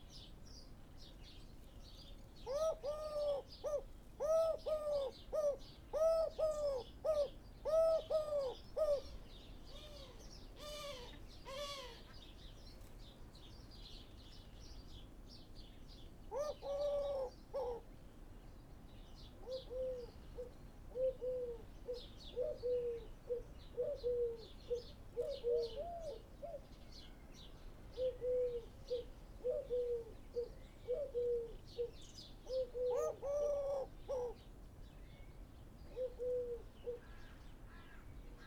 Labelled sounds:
Eurasian Collared Dove (Streptopelia decaocto)